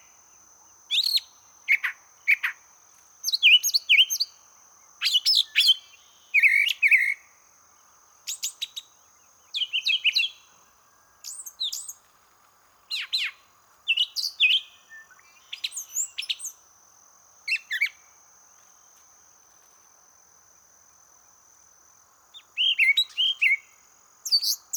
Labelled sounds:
Brown Thrasher (Toxostoma rufum)
- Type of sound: song